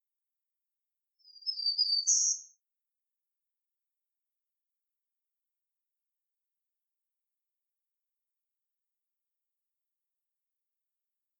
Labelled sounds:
Townsend's Warbler (Setophaga townsendi)
- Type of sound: song
- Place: Yukon, Unorganized, Yukon, Yukon Territory, Canada
- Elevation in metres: 1100
- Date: 2017-06-12 6:15
- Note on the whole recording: Heavily scrubbed to isolate the Townsend's singing